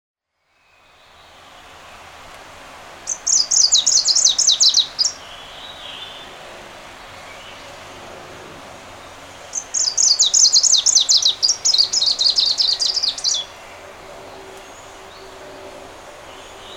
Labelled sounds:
Greenish Warbler (Phylloscopus trochiloides)
- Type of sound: song
- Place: Soukka, Espoo, Uusimaa, Finland
- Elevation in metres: 20
- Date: 2014-05-30 17:00
- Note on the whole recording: Same bird as on XC180136. Bird spotted on a garden behind a tall hedge. While singing the bird was seen constantly attacking his reflection on a window, which can be clearly heard on the recording (1:03 and later). Recorded with Sennheiser ME66/K6 & Olympus LS11. Edited with Adobe Audition. Only a small amount of hum reduction was used to tame the airplanes that keep flying over the location